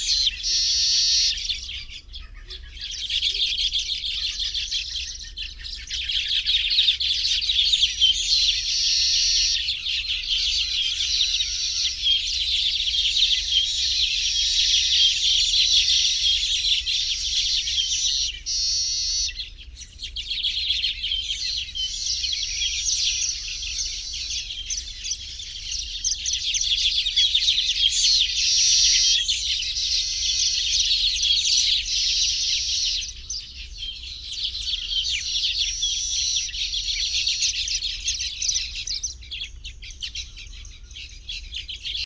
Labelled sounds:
Baya Weaver (Ploceus philippinus)
- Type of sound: call